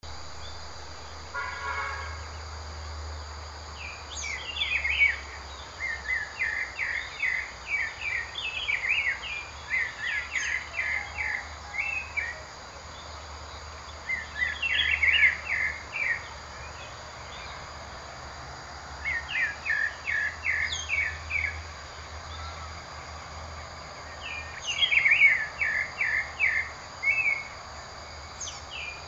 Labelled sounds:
Rufous-browed Peppershrike (Cyclarhis gujanensis)
- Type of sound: song
- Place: Bolívar, Barinas, Venezuela
- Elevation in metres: 800
- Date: 2011-03-01 17:00